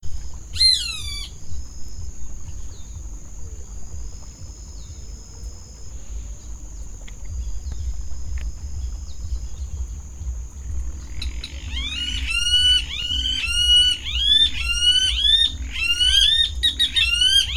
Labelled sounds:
Blackish Rail (Pardirallus nigricans)
- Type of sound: alarm call
- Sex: female, male
- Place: Pisicultura - Goiânia, Goiânia, Goiás, Brazil
- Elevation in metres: 700
- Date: 2021-12-11 06:00
- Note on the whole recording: Casal sobre a lamina fina da agua dos canais - Vegetação palúdica abundante - Próximo ao Rio Meia Ponte